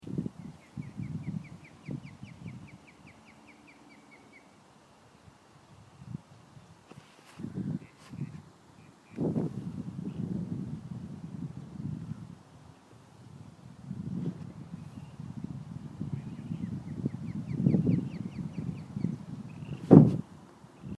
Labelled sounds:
Western Osprey (Pandion haliaetus)
- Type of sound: call
- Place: San Diego, San Diego County, California, United States
- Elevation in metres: 100
- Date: 2015-11-04 14:30
- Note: The bird was perched on a dead tree in the southwest bay and was approximately 25 yards away from me